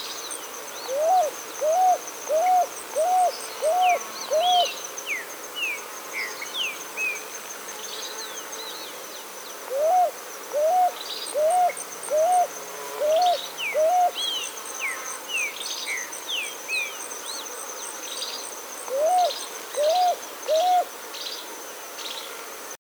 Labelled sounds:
Picui Ground Dove (Columbina picui)
- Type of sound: song